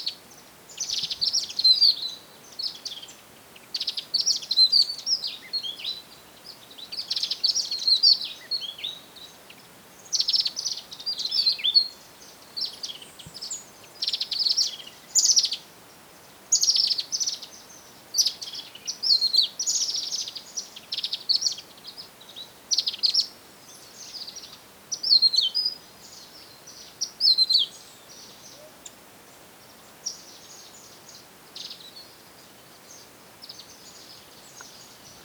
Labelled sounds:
Reunion Olive White-eye (Zosterops olivaceus)
- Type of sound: call